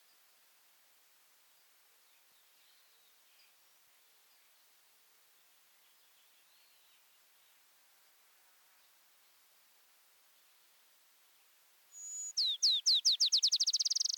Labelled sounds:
Black-chinned Sparrow (Spizella atrogularis)
- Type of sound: song